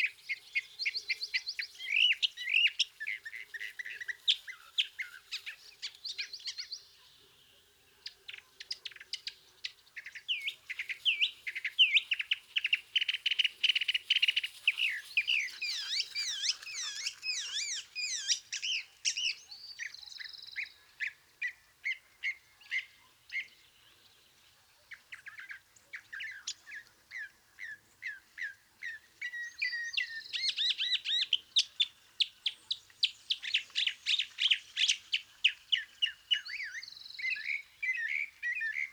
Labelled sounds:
Northern Mockingbird (Mimus polyglottos)